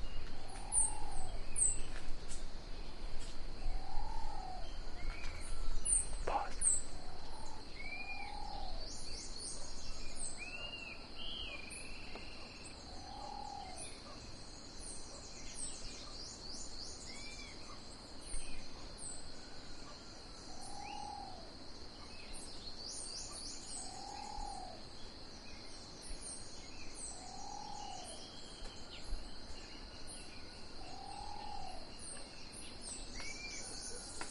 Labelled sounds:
Ruddy Pigeon (Patagioenas subvinacea)